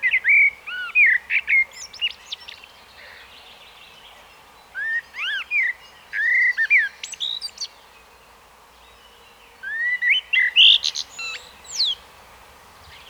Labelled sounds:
Common Blackbird (Turdus merula)
- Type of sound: song